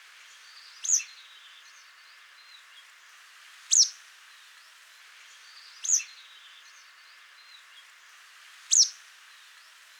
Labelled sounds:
Eastern Yellow Wagtail (Motacilla tschutschensis)
- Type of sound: flight call
- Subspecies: macronyx
- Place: San Tin Fishponds, New Territories, Hong Kong, China
- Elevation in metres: 5
- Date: 2020-04-17 09:30
- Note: Two calls, copied and repeated in this recording. Normalised, HP 24dB at 1500Hz. Migrant in fish pond area